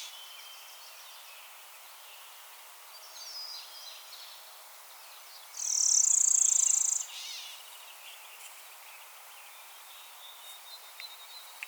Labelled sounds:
Blue-winged Warbler (Vermivora cyanoptera)
- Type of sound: song